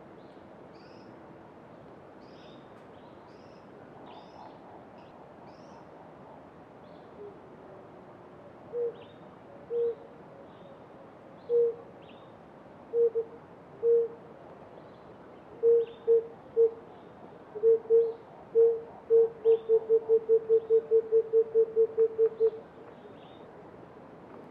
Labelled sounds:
Tambourine Dove (Turtur tympanistria)
- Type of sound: call